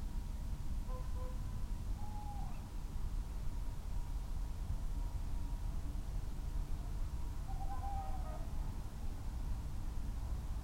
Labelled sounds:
Whooper Swan (Cygnus cygnus)